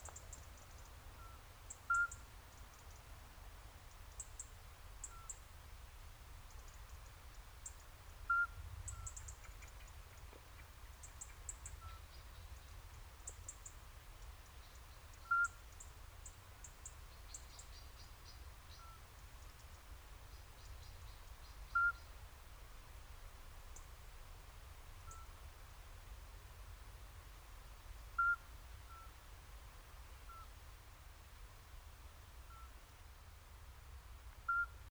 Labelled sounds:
Iberian Midwife Toad (Alytes cisternasii)
- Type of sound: advertisement call